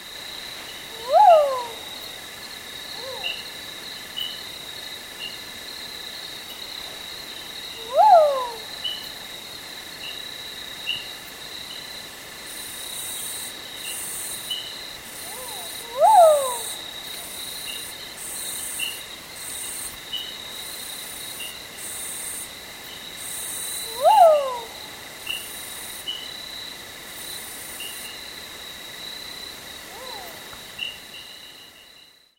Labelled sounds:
African Wood Owl (Strix woodfordii)
- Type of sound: call
- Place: Port Alfred, Eastern Cape, South Africa
- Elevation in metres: 0
- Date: 2016-07-04 18:33